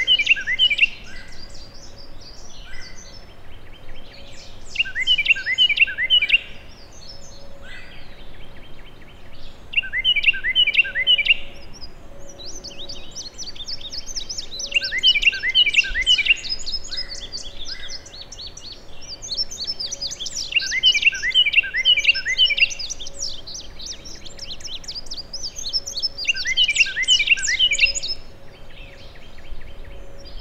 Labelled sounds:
Carolina Wren (Thryothorus ludovicianus)
- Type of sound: song